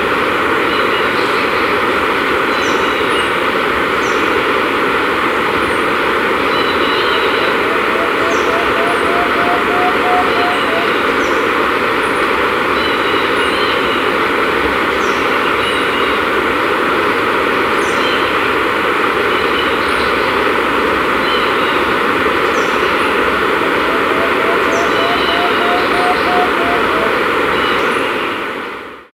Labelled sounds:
Plain-backed Antpitta (Grallaria haplonota)
- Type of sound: song